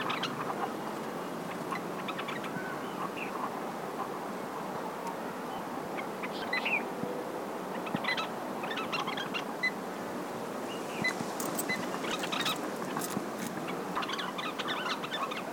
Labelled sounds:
African Red-eyed Bulbul (Pycnonotus nigricans)
- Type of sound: song
- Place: Klerksdorp, Southern DC, North West, South Africa
- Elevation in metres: 1400
- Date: 2018-05-21 11:30
- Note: Cut out lots of microphone movement noise. Bird was in short, mixed acacia thornveld on koppie in the middle of Klerksdorp. This is their chattering noise they make, often I hear this just before sun sets